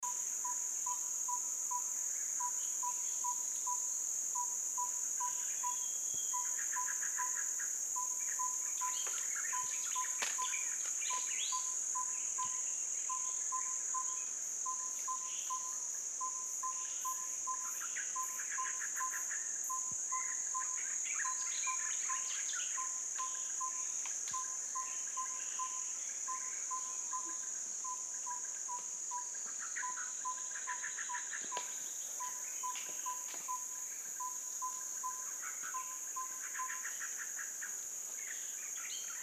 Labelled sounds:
Yellow-rumped Tinkerbird (Pogoniulus bilineatus)
- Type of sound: call
- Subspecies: leucolaimus
- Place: Kibale Forest National Park, Bunyoro, Uganda
- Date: 2010-06-23 12:00
- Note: location approximate